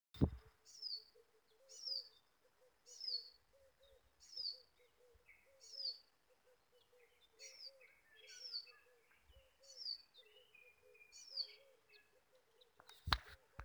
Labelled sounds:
Collared Sunbird (Hedydipna collaris)
- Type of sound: call
- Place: kwakilusu, oloitoktok, Kenya
- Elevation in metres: 1400
- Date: 2017-11-19 08:54